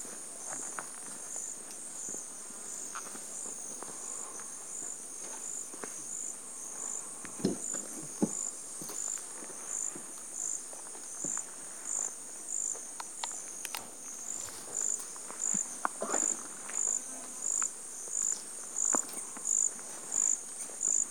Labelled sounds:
Azure-naped Jay (Cyanocorax heilprini)
- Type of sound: call